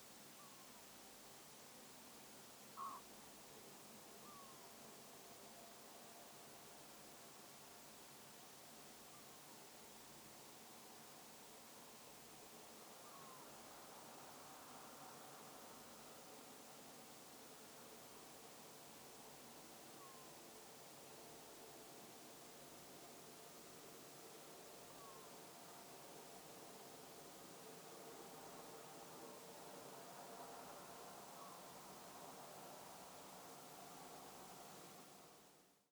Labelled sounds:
Eurasian Bittern (Botaurus stellaris)
- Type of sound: nocturnal flight call